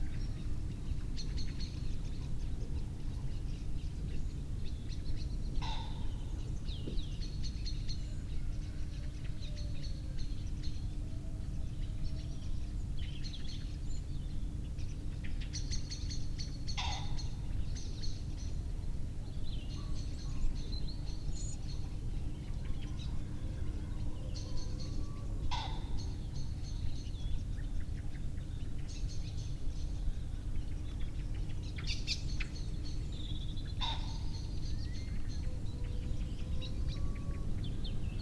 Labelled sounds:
Common Pheasant (Phasianus colchicus)
- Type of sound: call